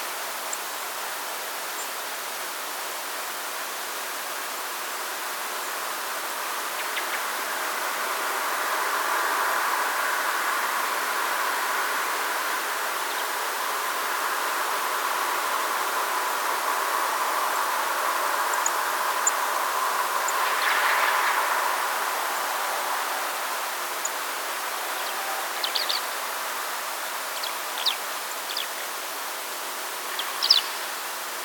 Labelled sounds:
Eurasian Skylark (Alauda arvensis)
- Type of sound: nocturnal flight call